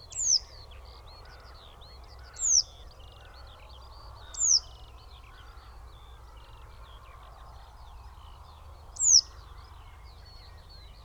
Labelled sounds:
Western Yellow Wagtail (Motacilla flava)